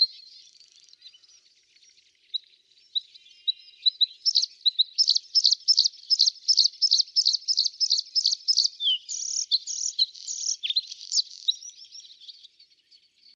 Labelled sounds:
Bluethroat (Luscinia svecica)
- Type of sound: song